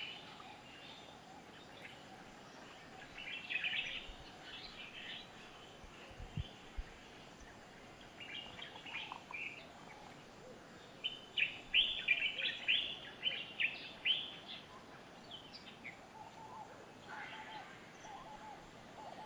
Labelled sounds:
White-backed Night Heron (Gorsachius leuconotus)
- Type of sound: song